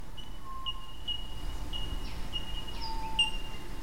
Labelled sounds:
Pied Butcherbird (Cracticus nigrogularis)
- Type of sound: song
- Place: Lower Pappinbarra, Port Macquarie-Hastings Council, New South Wales, Australia
- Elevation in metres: 80
- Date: 2016-11-01 17:30
- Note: This bird calls once about every 5 minutes with a simple Whooo........Hooo call. Calling from dense woodland, most often around dusk